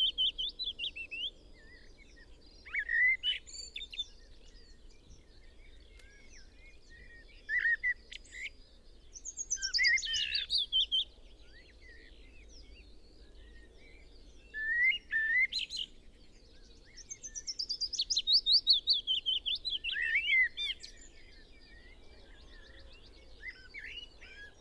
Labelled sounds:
Willow Warbler (Phylloscopus trochilus)
- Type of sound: song